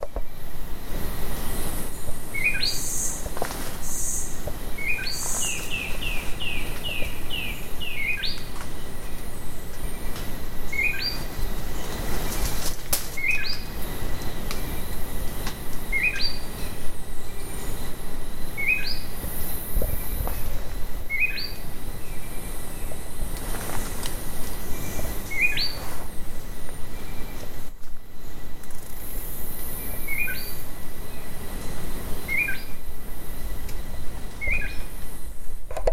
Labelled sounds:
Grey-breasted Wood Wren (Henicorhina leucophrys)
- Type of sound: song
- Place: Colombia AICA La Patasola, Vereda Boquía, Salento, Quindio, Colombia
- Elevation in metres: 2300
- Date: 2012-07-22 09:30